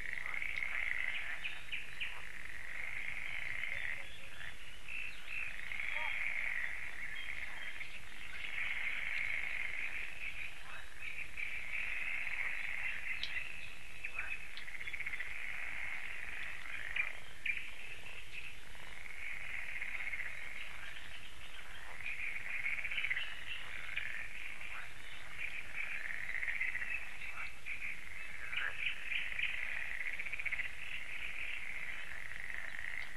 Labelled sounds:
Eurasian Bittern (Botaurus stellaris)
- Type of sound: song